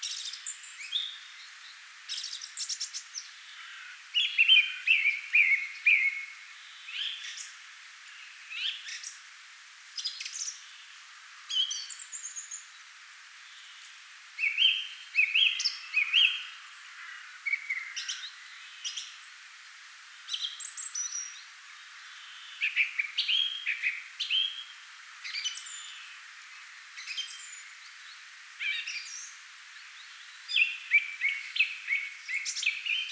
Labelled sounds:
Song Thrush (Turdus philomelos)
- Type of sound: song